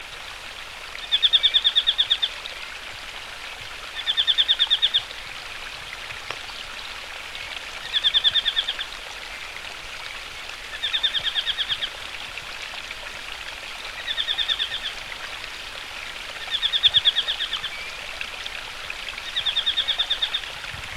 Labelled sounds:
Paramo Tapaculo (Scytalopus opacus)
- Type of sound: call
- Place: Papallacta pass, Pichincha, Ecuador
- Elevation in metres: 3000
- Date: 2006-02-12 09:30
- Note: ID certainty 95%. (Archiv. tape 191 side A track 12 seq. B)